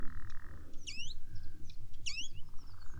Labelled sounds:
Pallas's Leaf Warbler (Phylloscopus proregulus)
- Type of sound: call
- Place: Lamaiin Hiid, Saixan-Ovoo, Dundgovi, Mongolia
- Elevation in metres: 1300
- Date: 2023-05-29 05:15